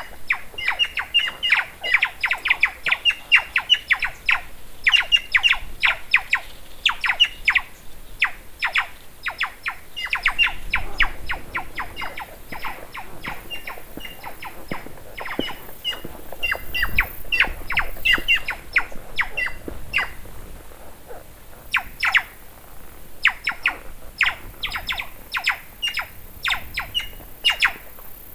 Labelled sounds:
Plush-crested Jay (Cyanocorax chrysops)
- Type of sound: chorus